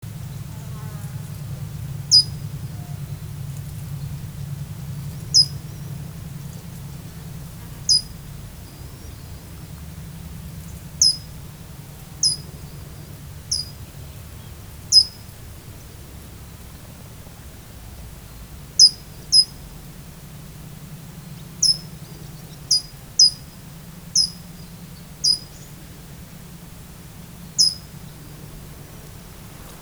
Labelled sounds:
Short-toed Treecreeper (Certhia brachydactyla)
- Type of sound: call
- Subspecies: rossocaucasica
- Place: Abchasia, Pizunda, Georgia
- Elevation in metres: 80
- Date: 2014-08-23 09:30